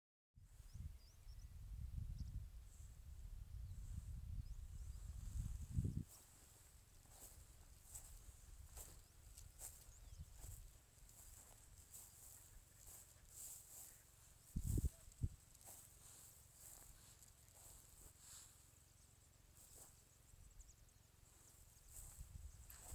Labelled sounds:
Horned Lark (Eremophila alpestris)
- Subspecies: peregrina
- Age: adult
- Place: Toca, Boyacá, Colombia
- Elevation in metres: 2700
- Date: 2017-09-24 11:30